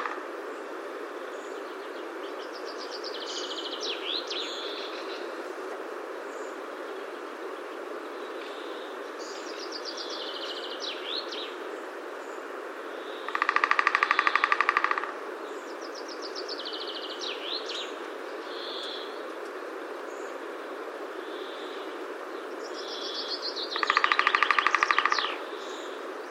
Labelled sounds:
Eurasian Three-toed Woodpecker (Picoides tridactylus)
- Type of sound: drumming